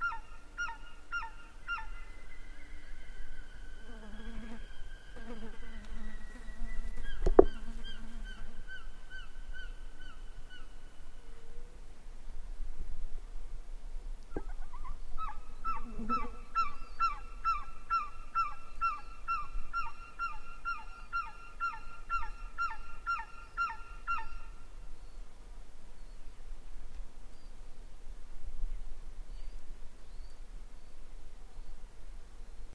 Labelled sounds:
White-winged Guan (Penelope albipennis)
- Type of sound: call